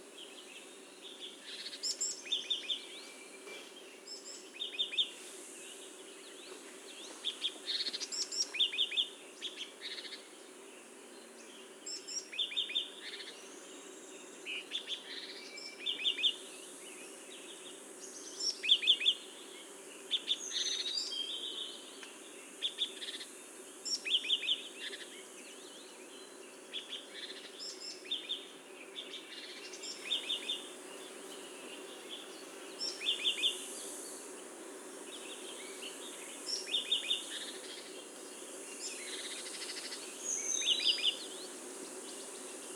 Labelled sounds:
Yellow-cheeked Tit (Machlolophus spilonotus)